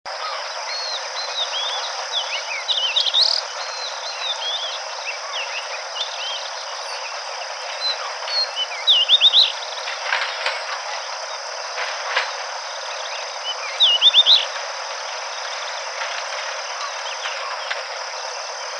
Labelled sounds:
Jerdon's Bush Chat (Saxicola jerdoni)
- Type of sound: song
- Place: North of Inle Lake, Myanmar
- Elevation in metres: 900
- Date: 2018-04-10 07:30